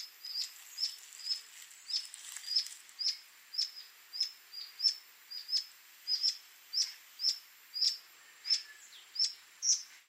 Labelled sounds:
Semicollared Flycatcher (Ficedula semitorquata)
- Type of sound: call